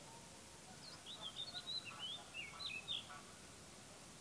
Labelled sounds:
Eurasian Blackcap (Sylvia atricapilla)
- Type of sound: nocturnal flight call, subsong
- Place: Hamm, Arnsberg, Nordrhein-Westfalen, Germany
- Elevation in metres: 70
- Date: 2020-04-11 03:40
- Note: Subsong during nocturnal migration